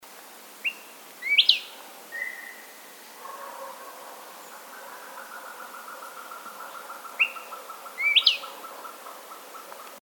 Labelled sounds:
Fire-eyed Diucon (Pyrope pyrope)
- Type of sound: song
- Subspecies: pyrope
- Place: PN La Campana, Chile
- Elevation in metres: 460
- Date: 2001-05-08